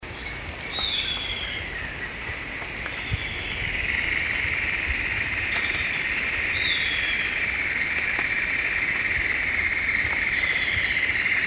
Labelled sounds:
Plain-brown Woodcreeper (Dendrocincla fuliginosa)
- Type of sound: song
- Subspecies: phaeochroa
- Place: Zamora-Chinchipe: 'Cabañas Yankuam' 2 km S Las Orchideas, Nangaritza Valley, Ecuador
- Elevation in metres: 900
- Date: 2007-04-07 07:10